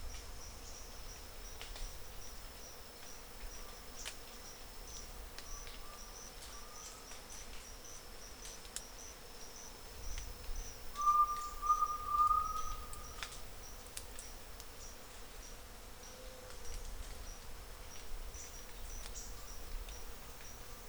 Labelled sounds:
Undulated Tinamou (Crypturellus undulatus)
- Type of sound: song